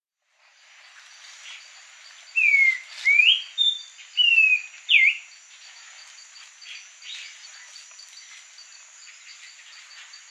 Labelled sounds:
Varzea Schiffornis (Schiffornis major)
- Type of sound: song
- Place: Amazon Manu Lodge, Madre de Dios, Peru
- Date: 2009-07-23 15:00
- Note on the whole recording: ID certainty 100%. (Archiv. tape 544 side A track 16 seq. A)